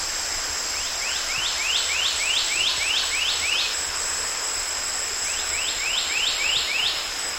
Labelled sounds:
Moluccan Flycatcher (Myiagra galeata)
- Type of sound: song
- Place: Weda, Central Halmahera, North Maluku, Indonesia
- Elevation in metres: 200
- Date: 2013-09-15 15:30